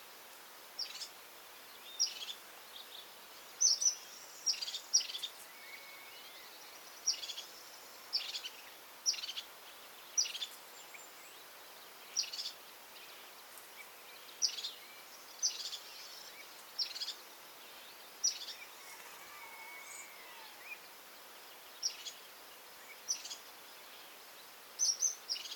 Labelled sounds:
European Crested Tit (Lophophanes cristatus)
- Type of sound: call